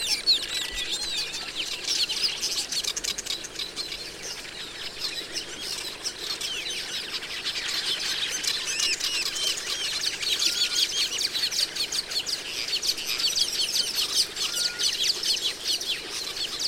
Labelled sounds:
Village Weaver (Ploceus cucullatus)
- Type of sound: song
- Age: adult
- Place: Bujumbura (near Katoke), Wilaya ya Rukungiri, Mkoa wa Magharibi, Uganda
- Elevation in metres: 950
- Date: 2005-11-05 06:11
- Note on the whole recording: No modification. A large colony of Village Weavers at dawn net to Ishasha River Camp. along the Ntungwe River